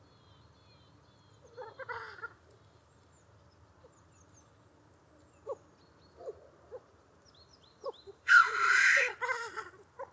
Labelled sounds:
Black Grouse (Lyrurus tetrix)
- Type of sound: song